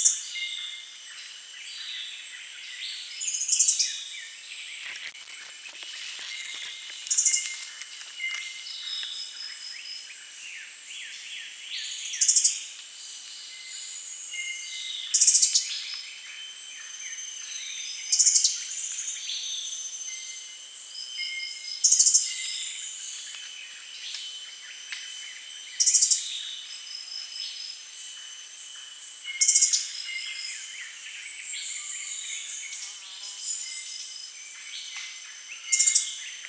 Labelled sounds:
Asian Brown Flycatcher (Muscicapa dauurica)
- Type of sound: call